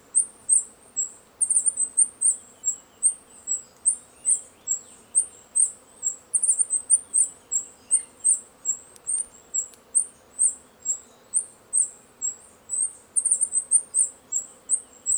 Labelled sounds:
Grey-chinned Hermit (Phaethornis griseogularis)
- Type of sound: song